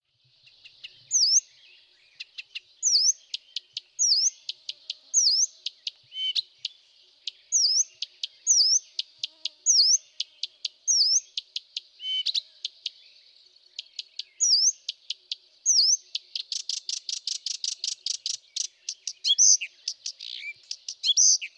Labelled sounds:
Blyth's Reed Warbler (Acrocephalus dumetorum)
- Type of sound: song
- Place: Mirnoye, Turukhansky District, Krasnoyarsk Krai, Russian Federation
- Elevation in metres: 20
- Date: 2018-06-24 02:30
- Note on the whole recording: imitating P. inornatus in the beginning